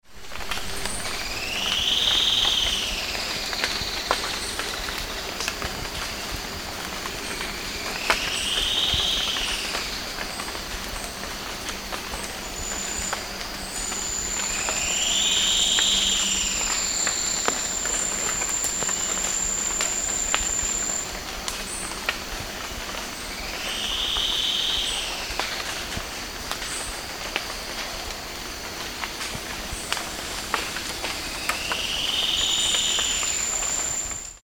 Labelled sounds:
Rufous-tailed Xenops (Microxenops milleri)
- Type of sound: song?
- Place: Allpahuayo-Mishana Reserve, Loreto, Peru
- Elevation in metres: 120
- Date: 2011-08-14 10:55
- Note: After playback. With mixed flock in mid-levels of terra firme